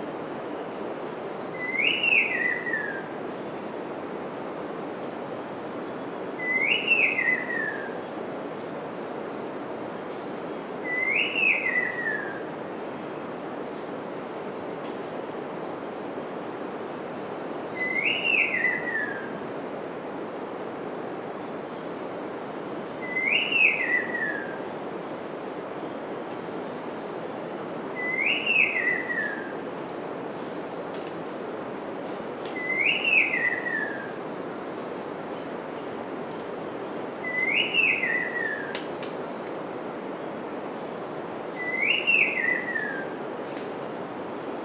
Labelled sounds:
Slate-colored Grosbeak (Saltator grossus)
- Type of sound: song